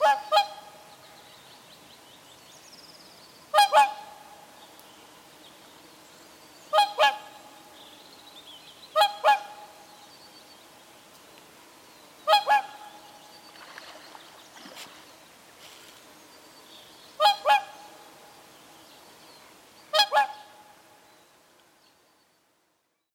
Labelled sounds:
Whooper Swan (Cygnus cygnus)
- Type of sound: call